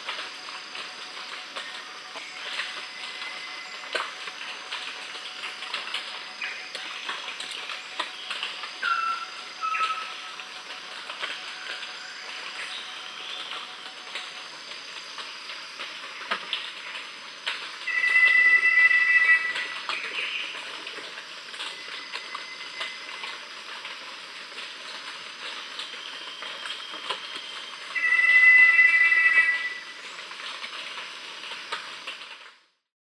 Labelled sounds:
Banded Yellow Robin (Gennaeodryas placens)
- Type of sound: song